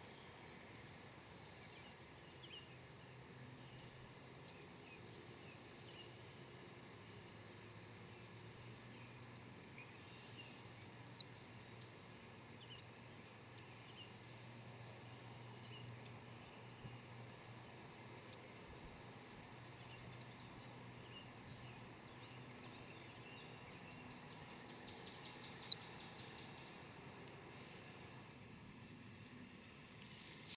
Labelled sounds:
Grasshopper Sparrow (Ammodramus savannarum)
- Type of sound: song